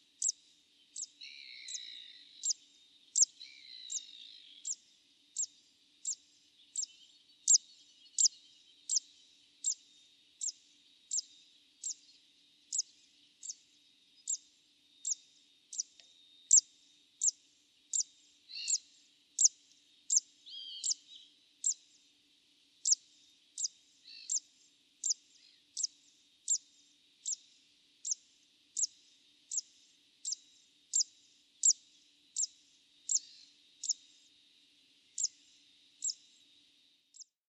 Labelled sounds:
Zitting Cisticola (Cisticola juncidis)
- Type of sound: song